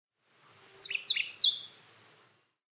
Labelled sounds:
Rusty Sparrow (Aimophila rufescens)
- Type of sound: song
- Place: Parque Ecologico: Volcan San Pedro, Guatemala
- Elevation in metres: 1800
- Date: 2008-10-04